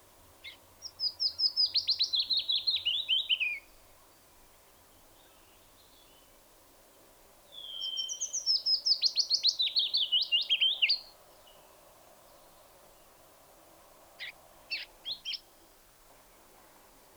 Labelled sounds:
Willow Warbler (Phylloscopus trochilus)
- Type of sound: song